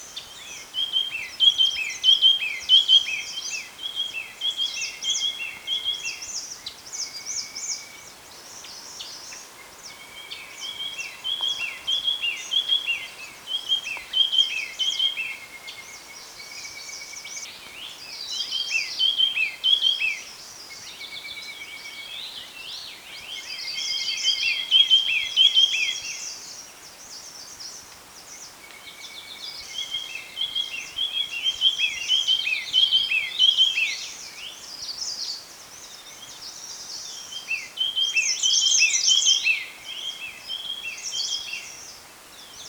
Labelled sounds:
Yellow-cheeked Tit (Machlolophus spilonotus)
- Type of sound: song
- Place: Chiang Mai, Amphoe Mueang Chiang Mai, Chang Wat Chiang Mai, Thailand
- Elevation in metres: 1600
- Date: 1983-01-29 11:30
- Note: 3 birds in open broadleaf and pine forest near summit of Doi Pui at 1600m